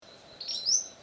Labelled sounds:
Pacific-slope Flycatcher (Empidonax difficilis)
- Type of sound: call
- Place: Washington County, Utah, United States
- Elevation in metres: 1100
- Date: 2015-05-24 09:00